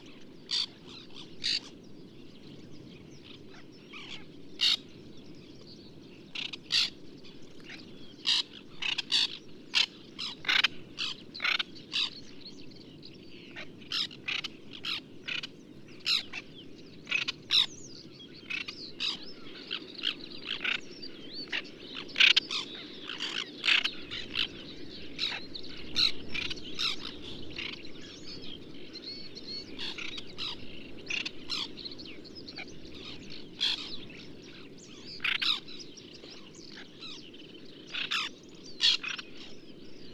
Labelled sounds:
White-winged Tern (Chlidonias leucopterus)
- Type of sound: flight call
- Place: steppe lake near Shar, Kazakhstan
- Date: 2011-05-21